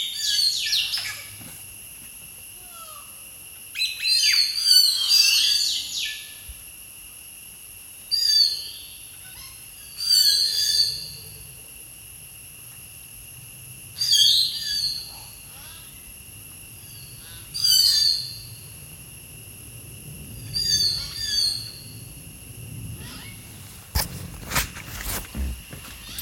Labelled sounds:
Southern Hill Myna (Gracula indica)